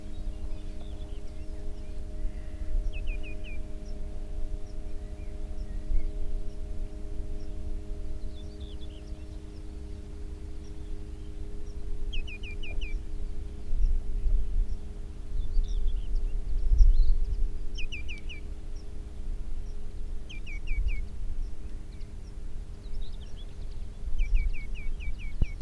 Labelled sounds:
Common Greenshank (Tringa nebularia)
- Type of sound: flight call
- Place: Busör, Halland County, Sweden
- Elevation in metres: 10
- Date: 2019-07-18 07:00
- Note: Migrating south